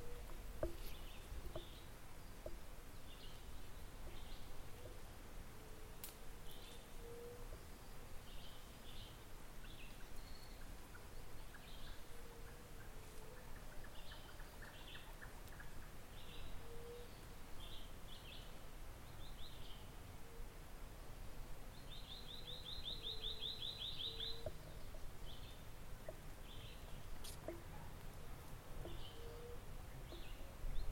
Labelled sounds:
Scrub Greenlet (Hylophilus flavipes)
- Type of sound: song